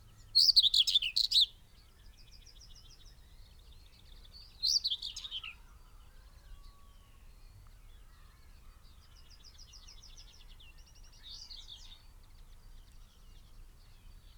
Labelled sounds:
Common Whitethroat (Curruca communis)
- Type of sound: song